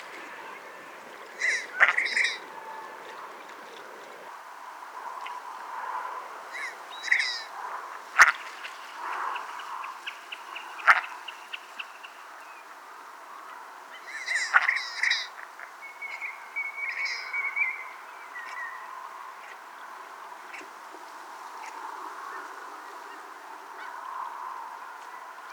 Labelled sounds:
Red-breasted Merganser (Mergus serrator)
- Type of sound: duet, song
- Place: Lakjosen, Tisnes, Tromsø, Troms og Finnmark, Norway
- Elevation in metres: 0
- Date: 2021-05-21 21:30